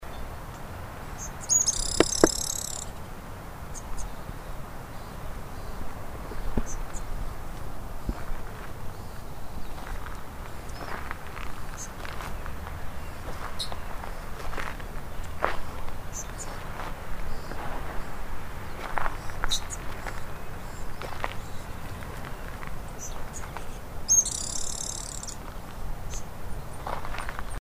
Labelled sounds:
Tufted Tit-Spinetail (Leptasthenura platensis)
- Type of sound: song
- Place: Aeropuerto de la ciudad de San Luis, San Luis, Argentina
- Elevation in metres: 400
- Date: 2012-02-06